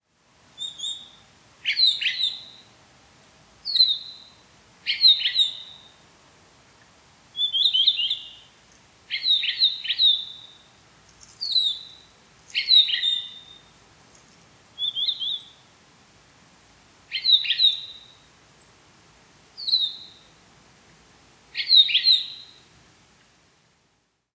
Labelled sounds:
Pine Grosbeak (Pinicola enucleator)
- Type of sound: call, song
- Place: Bådahällan, Umeå Municipality, Västerbotten County, Sweden
- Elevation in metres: 0
- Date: 2023-01-24 13:00